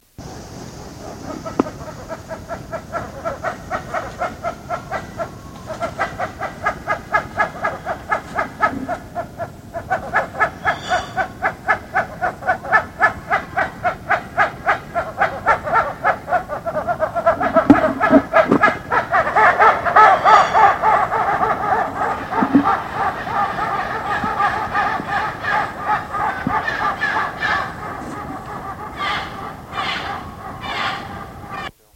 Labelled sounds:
Blyth's Hornbill (Rhyticeros plicatus)
- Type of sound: call
- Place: Halmahera; near Domato [Kali Batu Putih], Indonesia
- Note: Previously published on AVoCet as AV4778 Certainty: 100%. ID determined by: not specifically indicated; recordist normally sees birds recorded and indicates if any question [Ed.: only hornbill in range]. GPS: estimate from Google Earth. Recorded July 1987